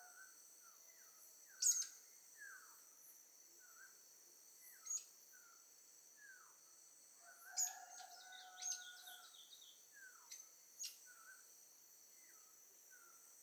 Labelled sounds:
Edwards's Fig Parrot (Psittaculirostris edwardsii)
- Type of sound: call, flight call
- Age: adult
- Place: Lumi, Aitape-Lumi District, Sandaun Province, Papua New Guinea
- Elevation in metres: 500
- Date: 2023-07-13 08:13
- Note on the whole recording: Three birds seen sitting in a small fruiting tree (garden area), all fly away at the end of the recording